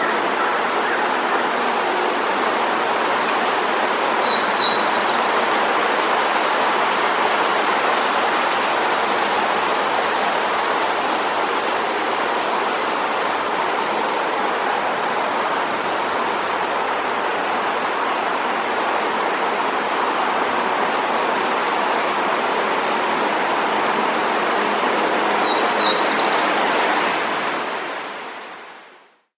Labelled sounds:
Black-throated Blue Warbler (Setophaga caerulescens)
- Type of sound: song